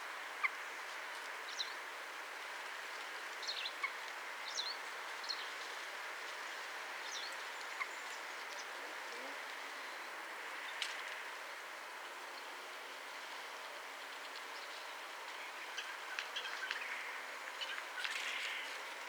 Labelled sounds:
Eurasian Jay (Garrulus glandarius)